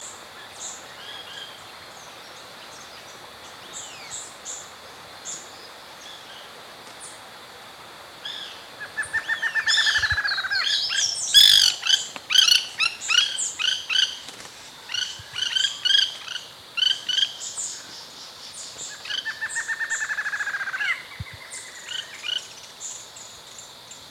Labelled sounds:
White Woodpecker (Melanerpes candidus)
- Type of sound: call
- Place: Carmo road, Rio de Janeiro, Brazil
- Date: 2004-07-28 08:45
- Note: ID certainty 100%. (Archiv. tape 325 side B track 6 seq. B)